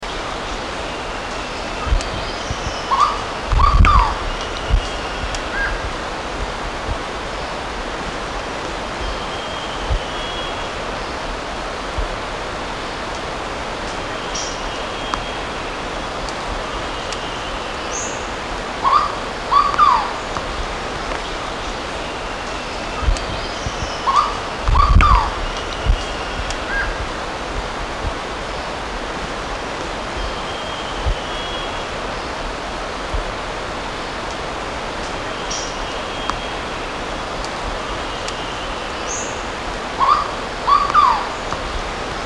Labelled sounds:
Hooded Berryeater (Carpornis cucullata)
- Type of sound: song
- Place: Sendero Tres Picos, Parque Nacional do Itatiaia, Itatiaia, Rio de Janeiro, Brazil
- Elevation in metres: 850
- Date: 2001-10-25 12:00